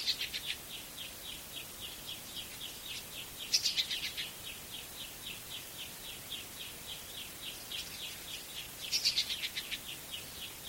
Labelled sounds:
Grey-breasted Spiderhunter (Arachnothera modesta)